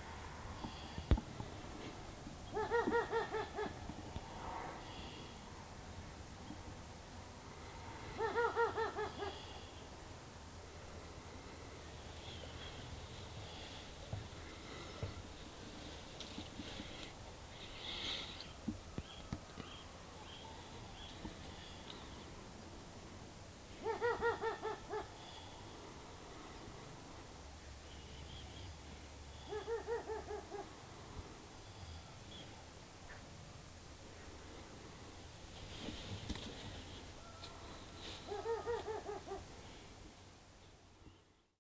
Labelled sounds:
Eurasian Eagle-Owl (Bubo bubo)